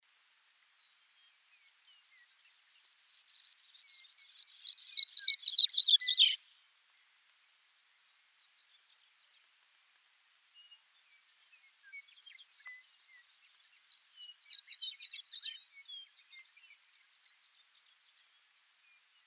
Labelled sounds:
Sprague's Pipit (Anthus spragueii)
- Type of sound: flight song
- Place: Grasslands National Park of Canada (near Val Marie), Division No. 4, Saskatchewan, Canada
- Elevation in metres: 800
- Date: 2014-06-07 07:56
- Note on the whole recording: second recording of individual No 3 (treating the two birds in the first series of recordings as 1 and 2) flight songs over prairie ridge I'm not sure if the call at 5:25.6 is the pipit, but it came as the bird stopped singing (and presumably returned to earth) the pipit was sailing for the first 3/4 of each song, then flapped, generally 75-100m up